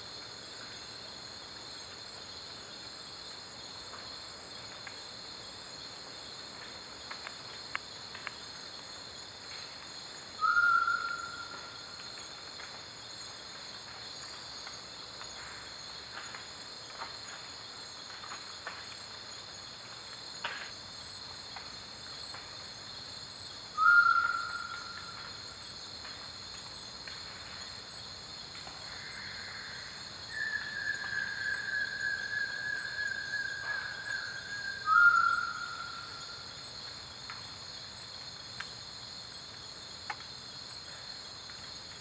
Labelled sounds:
Sulawesi Scops Owl (Otus manadensis)